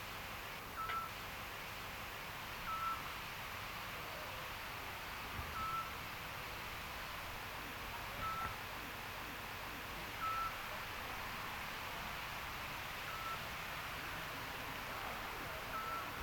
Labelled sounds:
Eurasian Scops Owl (Otus scops)
- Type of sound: song
- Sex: male
- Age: adult
- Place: Arrondissement d'Arles (near Arles), Bouches-du-Rhône, Provence-Alpes-Côte d'Azur, France
- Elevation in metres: 20
- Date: 2021-05-22 21:53